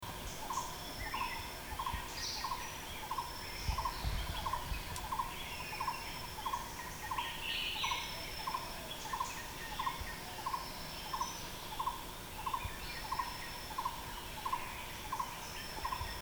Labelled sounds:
Green-eared Barbet (Psilopogon faiostrictus)
- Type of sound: song
- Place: Prey Srorng Community Forest, Oddar Meanchey Province, Cambodia
- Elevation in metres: 60
- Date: 2010-11-17 09:00